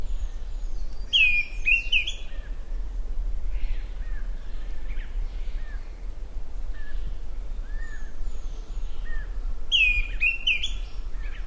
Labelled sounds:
Greenish Schiffornis (Schiffornis virescens)
- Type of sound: song
- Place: Estação Ecológica Mata Preta, Abelardo Luz, Santa Catarina, Brazil
- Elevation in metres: 950
- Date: 2013-10-28 08:30